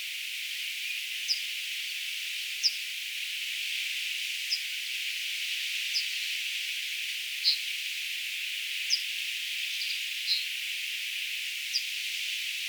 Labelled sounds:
Yellowhammer (Emberiza citrinella)
- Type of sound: call